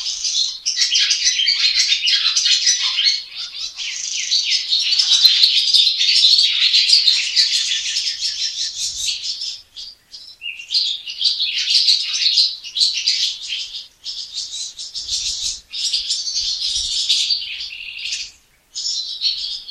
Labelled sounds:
Barn Swallow (Hirundo rustica)